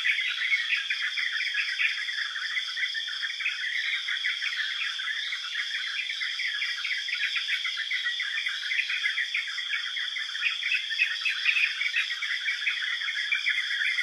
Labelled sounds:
Yellow-vented Bulbul (Pycnonotus goiavier)